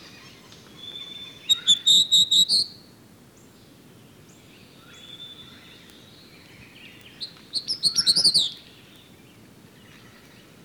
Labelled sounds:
Grey-and-gold Warbler (Myiothlypis fraseri)
- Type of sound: duet